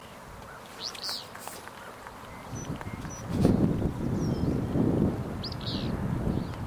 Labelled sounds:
Willow Flycatcher (Empidonax traillii)
- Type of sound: song
- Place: Cavan-Monaghan (near Cavan), Peterborough County, Ontario, Canada
- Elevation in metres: 280
- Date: 2015-05-24 08:00
- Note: Calling from bridge on Preston Rd... swamp with low shrubs. Good spot for both Alder and Willow Flycatcher